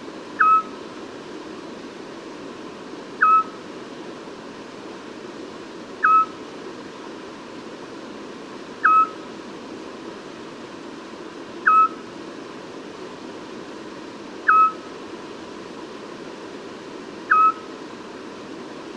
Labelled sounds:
Eurasian Scops Owl (Otus scops)
- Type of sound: song